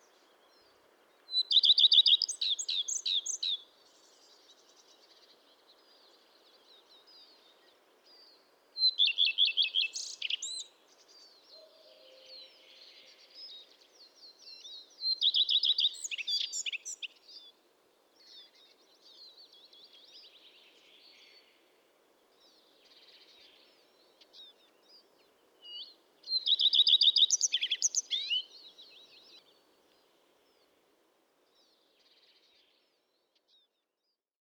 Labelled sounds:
Common Redstart (Phoenicurus phoenicurus)
- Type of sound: song